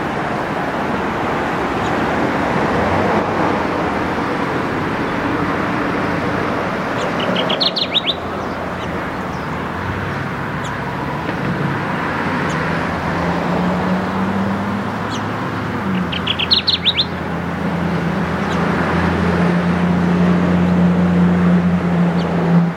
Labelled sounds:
Kirtland's Warbler (Setophaga kirtlandii)
- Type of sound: song
- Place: Kinnear Rd & Hess Blvd, Columbus, OH, United States
- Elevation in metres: 275
- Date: 2011-05-06